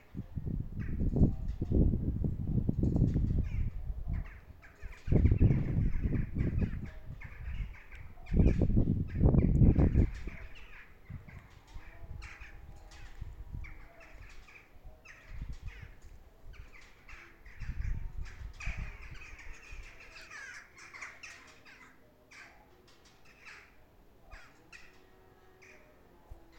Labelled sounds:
Western Jackdaw (Coloeus monedula)
- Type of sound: flight call
- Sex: female, male
- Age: adult
- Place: Toro, Provincia di Campobasso, Molise, Italy
- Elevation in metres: 550
- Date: 2023-03-30 17:00